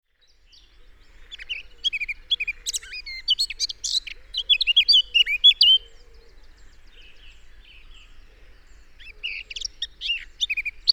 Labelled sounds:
Eurasian Blackcap (Sylvia atricapilla)
- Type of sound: song
- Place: Lagoa de Caque, Castro de Rei, Lugo, Galicia, Spain
- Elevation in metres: 420
- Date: 2023-05-01 09:00